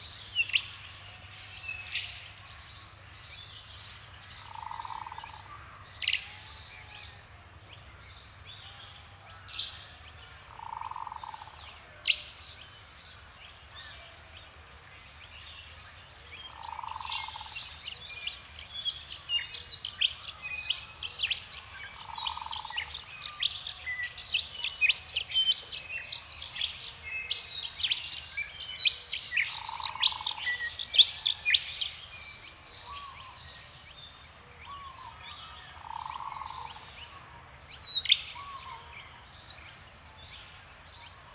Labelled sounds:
Rufous Songlark (Cincloramphus mathewsi)
- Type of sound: song